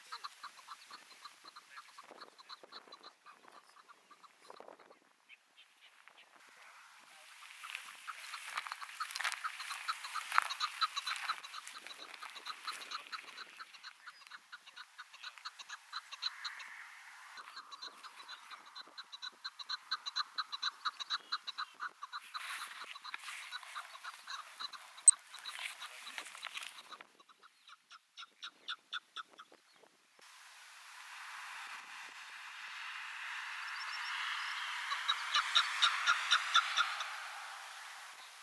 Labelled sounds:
Chukar Partridge (Alectoris chukar)
- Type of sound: call